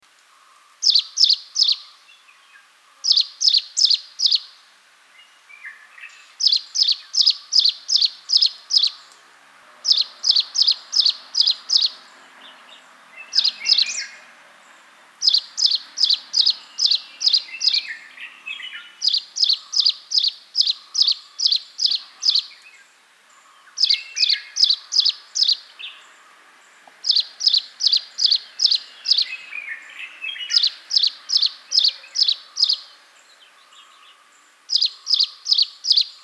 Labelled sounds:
Ashy Prinia (Prinia socialis)
- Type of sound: call
- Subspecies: socialis
- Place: above Deshadan Hotel, Munnar, Pallivasal, Idukki, Kerala, India
- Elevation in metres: 1700
- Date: 2016-02-04 08:40